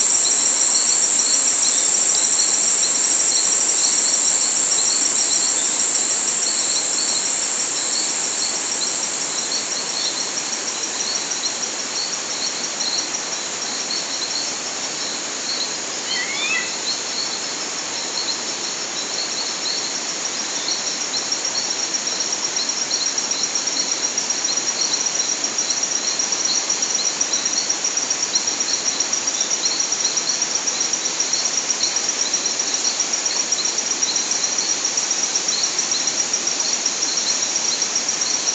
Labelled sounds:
Spectacled Thrush (Turdus nudigenis)
- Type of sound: call